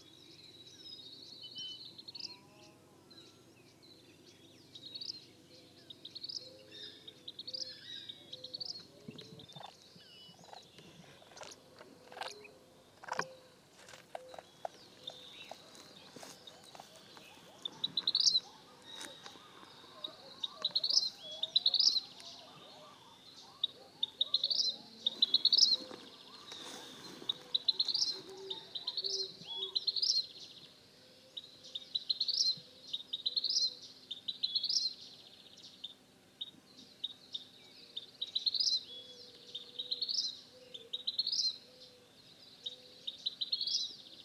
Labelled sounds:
Vermilion Flycatcher (Pyrocephalus obscurus)
- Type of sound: dawn song